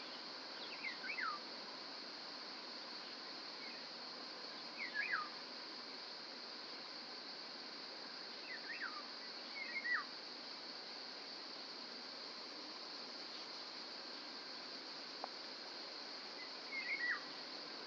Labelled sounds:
Eurasian Golden Oriole (Oriolus oriolus)
- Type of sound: song
- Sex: male
- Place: Salses-le-Château, France
- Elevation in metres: 0
- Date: 2023-07-07 10:30
- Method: in the hand